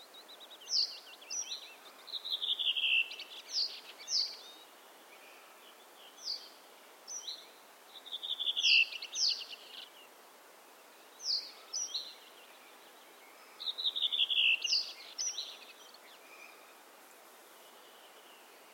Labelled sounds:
Redwing (Turdus iliacus)
- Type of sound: song